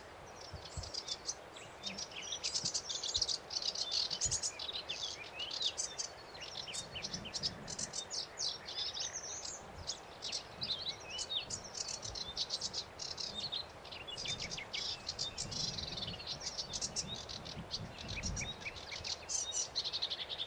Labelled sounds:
Sedge Warbler (Acrocephalus schoenobaenus)
- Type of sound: song